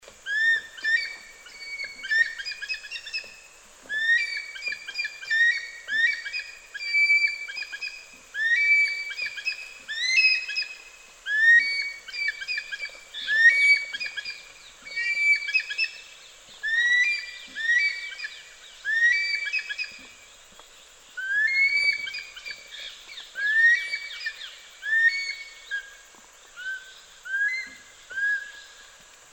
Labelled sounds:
Changeable Hawk-Eagle (Nisaetus cirrhatus)
- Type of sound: call
- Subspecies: limnaeetus
- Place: Chitwan National Park, Narayani, Central Region, Nepal
- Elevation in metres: 190
- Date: 2013-11-22 14:00
- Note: One of a pair calling loudly from a treetop